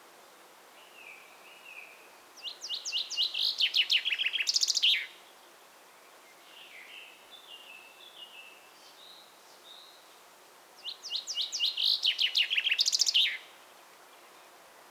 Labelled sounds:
Common Chaffinch (Fringilla coelebs)
- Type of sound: song